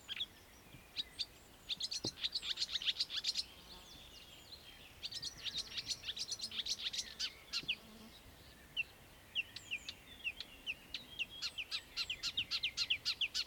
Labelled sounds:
Marsh Warbler (Acrocephalus palustris)
- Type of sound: song